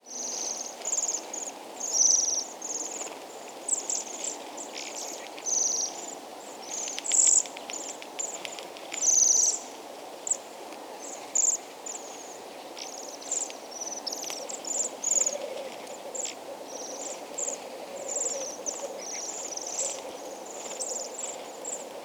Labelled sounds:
Bohemian Waxwing (Bombycilla garrulus)
- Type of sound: call
- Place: Kåddis, Umeå, Västerbottens län, Sweden
- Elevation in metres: 60
- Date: 2017-10-15 08:00
- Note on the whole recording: Flock feeding on crowberry in an open forest habitat